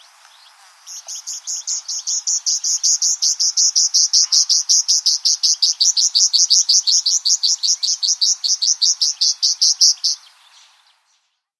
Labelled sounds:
Cyprus Wheatear (Oenanthe cypriaca)
- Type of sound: song
- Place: Neo Chorio, Paphos, Cyprus
- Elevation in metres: 110
- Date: 2016-04-05 09:30